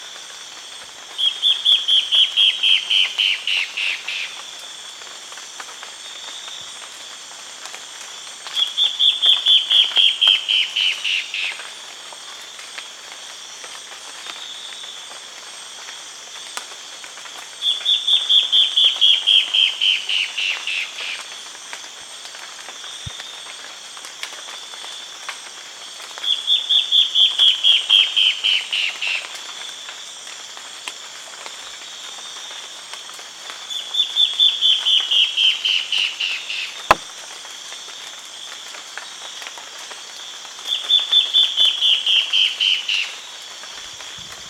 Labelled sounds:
Black-faced Antbird (Myrmoborus myotherinus)
- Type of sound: song
- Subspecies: proximus
- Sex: male
- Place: Rio Tupana, AM, Brazil
- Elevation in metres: 20
- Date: 2018-05-03 07:30